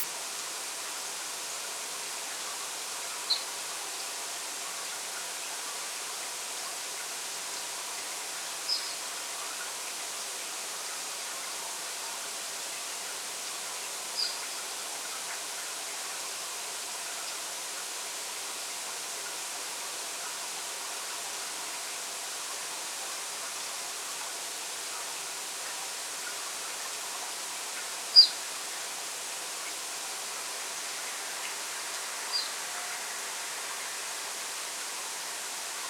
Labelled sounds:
Ortolan Bunting (Emberiza hortulana)
- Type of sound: flight call, nocturnal flight call
- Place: Arnhem, Arnhem, Gelderland, Netherlands
- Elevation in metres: 10
- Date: 2019-08-30 01:36